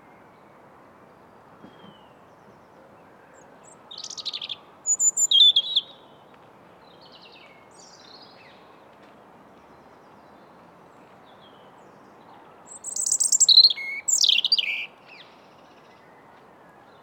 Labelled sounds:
European Robin (Erithacus rubecula)
- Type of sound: song